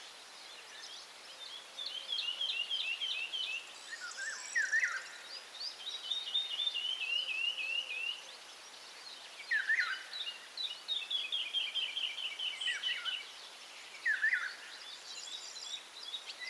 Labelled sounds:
Woodlark (Lullula arborea)
- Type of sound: song